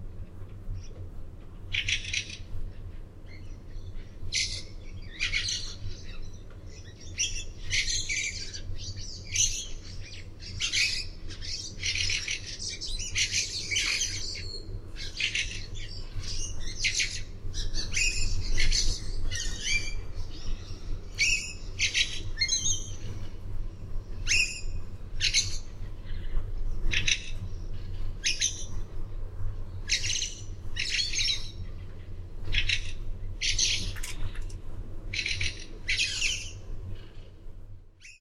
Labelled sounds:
Fieldfare (Turdus pilaris)
- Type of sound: song